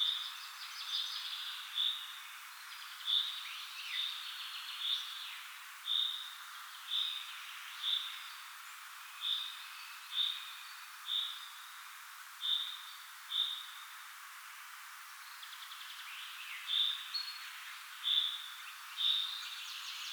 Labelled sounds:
Common Chaffinch (Fringilla coelebs)